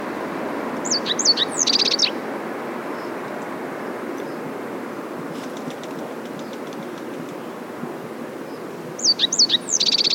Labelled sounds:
Rufous-crowned Sparrow (Aimophila ruficeps)
- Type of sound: song
- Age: adult
- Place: East Loma Alta Drive, Altadena, Los Angeles County, California, United States
- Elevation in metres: 460
- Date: 2020-06-29 19:57
- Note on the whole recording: Song recorded at a range of about 20 meters shortly before sunset. First time I recall hearing this particular song from this species. Soft footsteps by a California towhee on the roof of a house only ~3 meters from me are also audible. Recorded in a small patch of chaparral in a residential neighborhood. Equipment: Sony PCM-M10, Sennheiser ME62, and a Telinga 22 inch parabola hand-held. Edits: trimmed and normalized to -3 dB